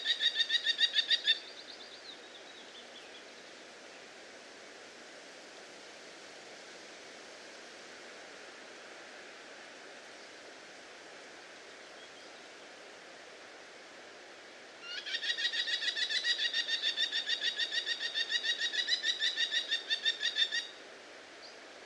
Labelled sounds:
Merlin (Falco columbarius)